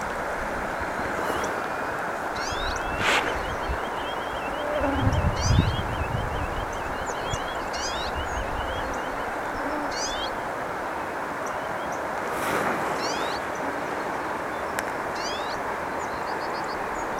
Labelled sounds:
Common Redpoll (Acanthis flammea)
- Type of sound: call